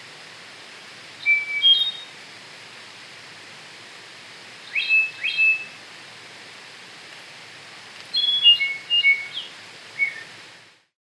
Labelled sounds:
Slate-colored Solitaire (Myadestes unicolor)
- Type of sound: song